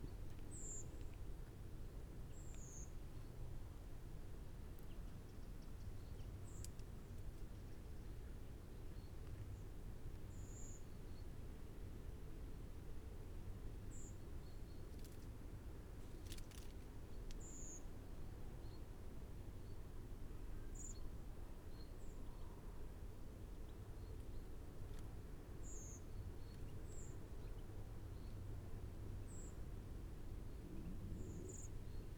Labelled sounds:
Redwing (Turdus iliacus)
- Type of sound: call, flight call
- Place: Ryedale District, (near West Lutton), North Yorkshire, England, United Kingdom
- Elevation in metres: 100
- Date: 2020-11-19 07:42